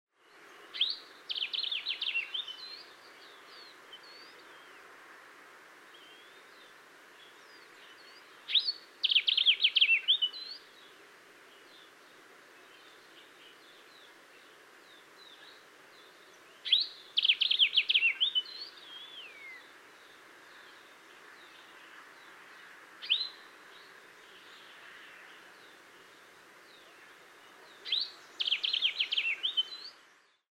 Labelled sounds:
Sombre Greenbul (Andropadus importunus)
- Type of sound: song
- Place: Harold Porter Botanical garden, Betty's Bay, Western Cape, South Africa
- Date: 2017-09-26 11:00